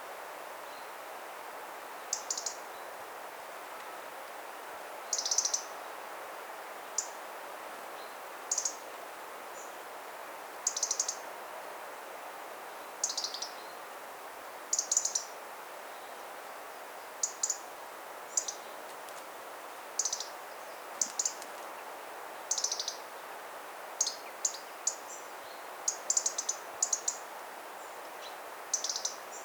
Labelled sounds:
European Robin (Erithacus rubecula)
- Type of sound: call